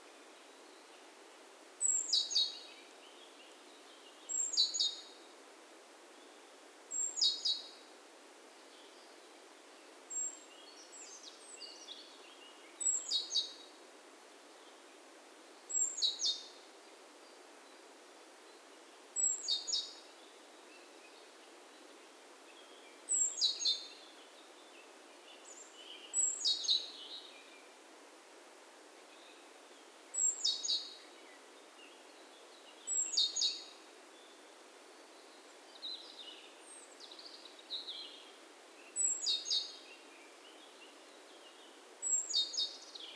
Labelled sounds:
Great Tit (Parus major)